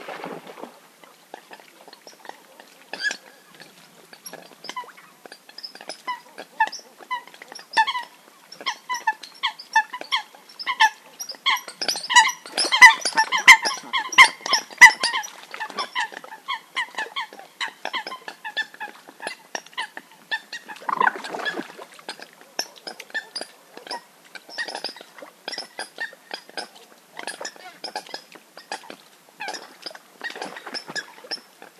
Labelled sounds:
Eurasian Coot (Fulica atra)
- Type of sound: call